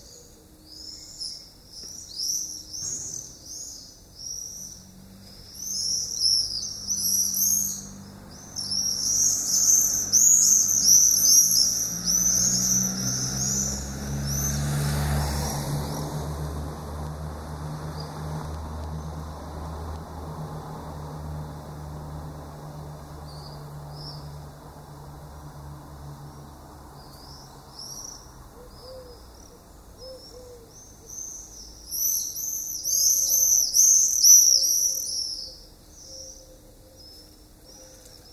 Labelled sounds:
Common Swift (Apus apus)
- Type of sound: flight call